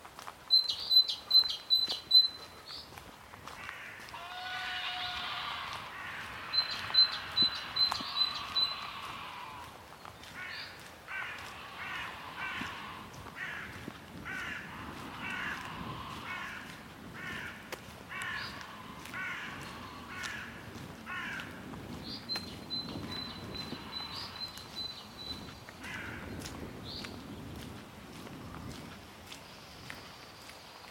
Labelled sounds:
Grey Heron (Ardea cinerea)
- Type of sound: call
- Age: adult
- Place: Rhein-Kreis Neuss (near Neuss), Düsseldorf, Nordrhein-Westfalen, Germany
- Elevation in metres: 40
- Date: 2022-04-26 17:00
- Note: High pass filter at 1000 Hz, amplified